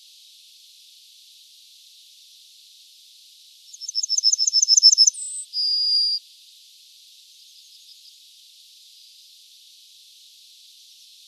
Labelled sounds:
Yellowhammer (Emberiza citrinella)